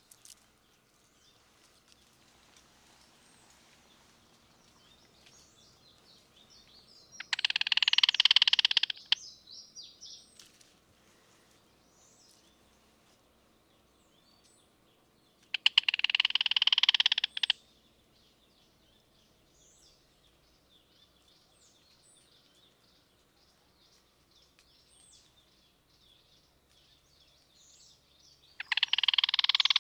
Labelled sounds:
Peruvian Treehunter (Thripadectes scrutator)
- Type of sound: song